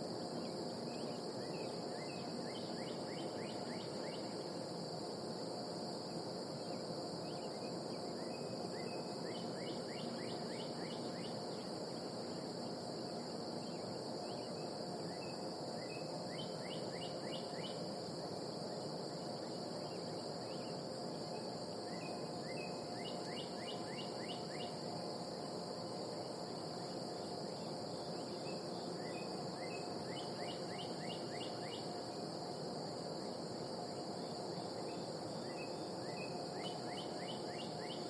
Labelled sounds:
Northern Cardinal (Cardinalis cardinalis)